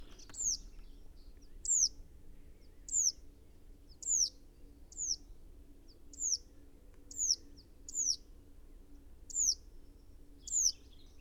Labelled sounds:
Western Yellow Wagtail (Motacilla flava)
- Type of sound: call, flight call
- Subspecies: flavissima
- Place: Ryedale District, (near Helperthorpe), North Yorkshire, England, United Kingdom
- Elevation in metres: 80
- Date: 2019-05-06 06:52